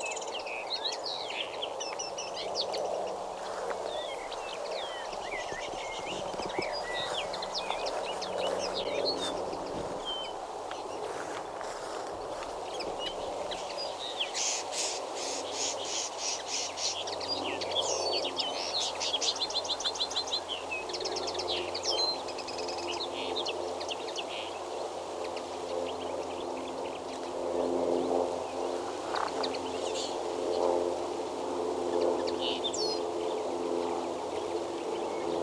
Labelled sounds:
Common Linnet (Linaria cannabina)
- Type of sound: song